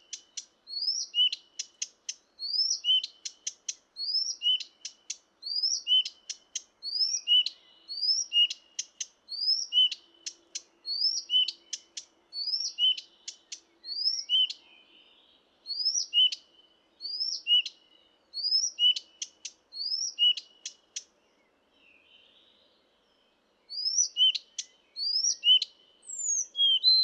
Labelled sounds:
Blyth's Reed Warbler (Acrocephalus dumetorum)
- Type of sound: song